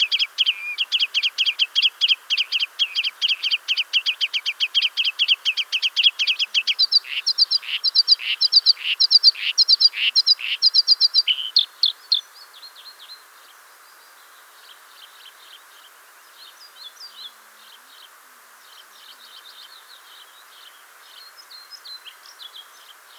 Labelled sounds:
Bluethroat (Luscinia svecica)
- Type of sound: song